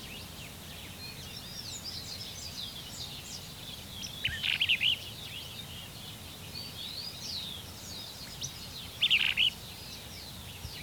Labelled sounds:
Small-billed Elaenia (Elaenia parvirostris)
- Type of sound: dawn song